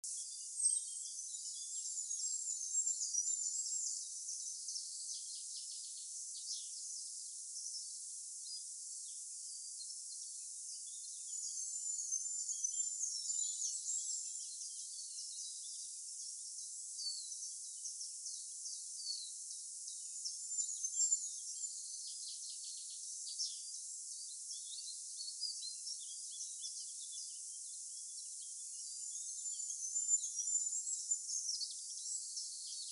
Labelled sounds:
Goldcrest (Regulus regulus)
- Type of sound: song
- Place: Augsburg, Augsburger Stadtwald, Haunstetter Geräumt -dohei, Germany
- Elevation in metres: 500
- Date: 2016-06-24 10:30